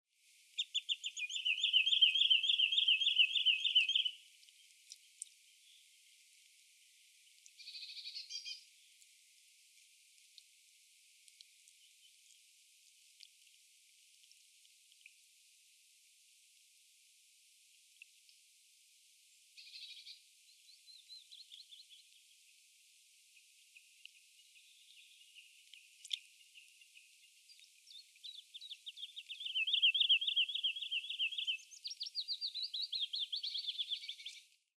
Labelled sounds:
Wood Sandpiper (Tringa glareola)
- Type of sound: flight call, song
- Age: adult
- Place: The Biebrza National Park, Poland
- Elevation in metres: 110
- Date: 2020-04-26 18:00